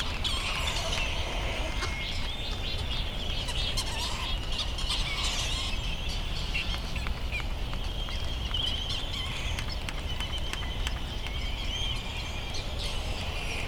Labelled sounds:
Laysan Albatross (Phoebastria immutabilis)